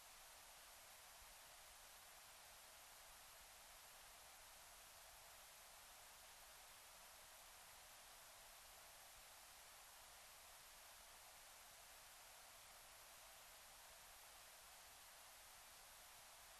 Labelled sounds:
Tawny Owl (Strix aluco)
- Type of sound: song